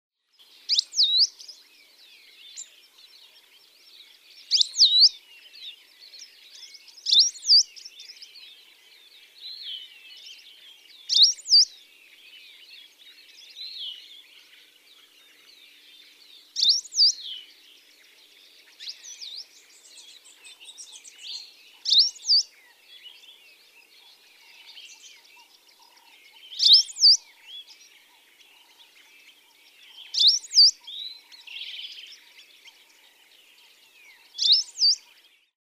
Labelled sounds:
Streaky-headed Seedeater (Crithagra gularis)
- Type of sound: call
- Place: Bontebok National Park, Swellendam, Western Cape, South Africa
- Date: 2017-09-29 08:00